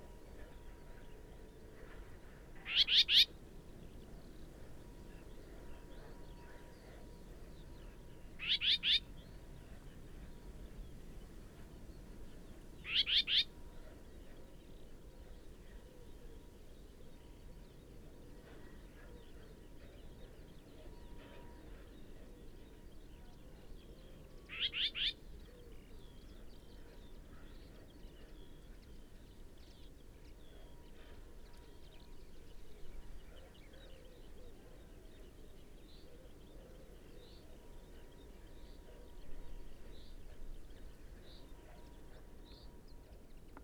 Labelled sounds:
Common Whitethroat (Curruca communis)
- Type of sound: call
- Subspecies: communis
- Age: adult
- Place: Ryedale District (near West Lutton), North Yorkshire, England, United Kingdom
- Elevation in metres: 90
- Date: 2022-05-11 05:26
- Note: Whitethroat call ... not edited ... background noise